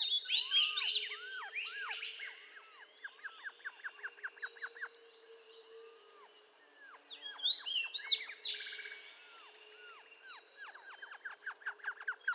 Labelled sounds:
Citreoline Trogon (Trogon citreolus)
- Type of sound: song